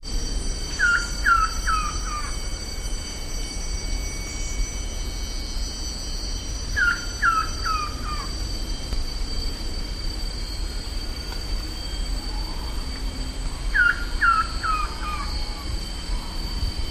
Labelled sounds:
Cinnamon-rumped Trogon (Harpactes orrhophaeus)
- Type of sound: song
- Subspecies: orrhophaeus
- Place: Johor, Panti Forest Reserve, Ridge Trail, Malaysia
- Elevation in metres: 20
- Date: 2011-04-03